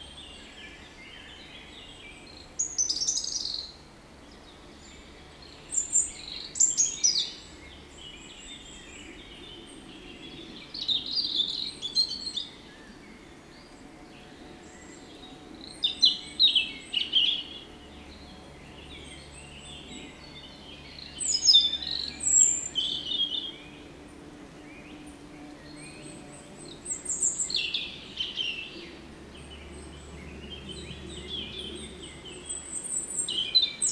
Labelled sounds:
European Robin (Erithacus rubecula)
- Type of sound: song